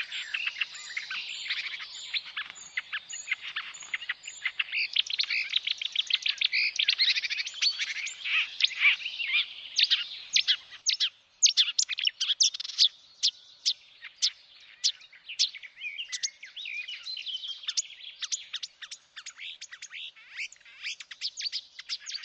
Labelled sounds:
Marsh Warbler (Acrocephalus palustris)
- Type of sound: song